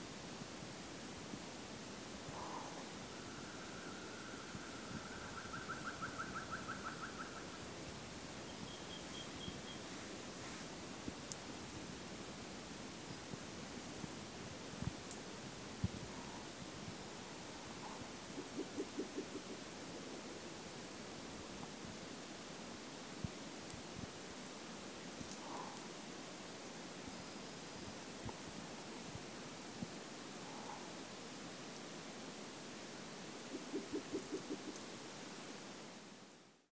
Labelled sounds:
Spectacled Owl (Pulsatrix perspicillata)
- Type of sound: song